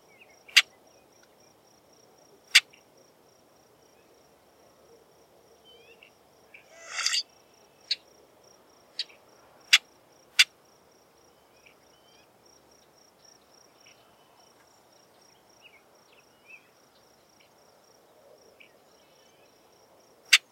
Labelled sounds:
Brewer's Blackbird (Euphagus cyanocephalus)